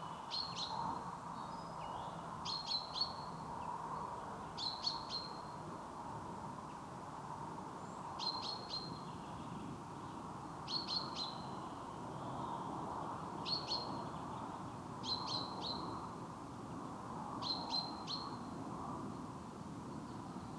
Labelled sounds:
Common Chaffinch (Fringilla coelebs)
- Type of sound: call